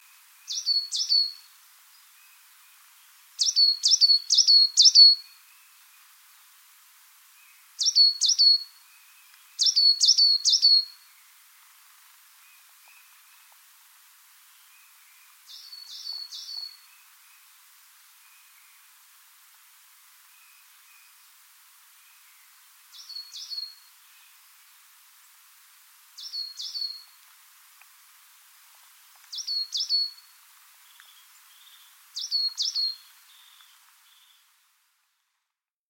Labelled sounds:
Coal Tit (Periparus ater)
- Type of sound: song
- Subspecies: ater
- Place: Grünenbergpass, Bern, Switzerland
- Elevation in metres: 1600
- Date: 2016-12-27 14:30